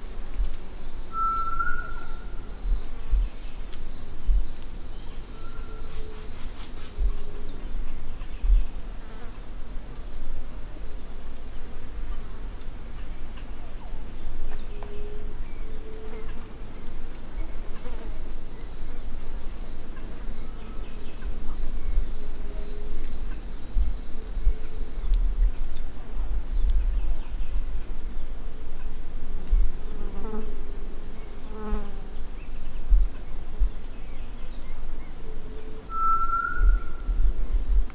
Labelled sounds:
Thicket Tinamou (Crypturellus cinnamomeus)
- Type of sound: song